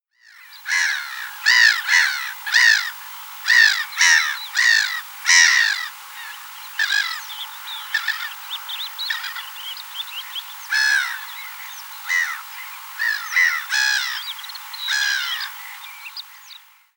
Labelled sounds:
Black-headed Gull (Chroicocephalus ridibundus)
- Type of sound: flight call
- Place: Tarifa, Spain
- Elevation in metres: 30
- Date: 2015-03-31 12:00